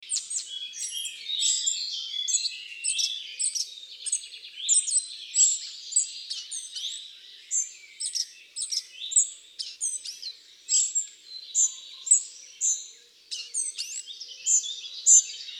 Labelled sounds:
Spotted Flycatcher (Muscicapa striata)
- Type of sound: song
- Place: Haaksbergen, Haaksbergen, Overijssel, Netherlands
- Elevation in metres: 40
- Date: 2017-06-05 06:04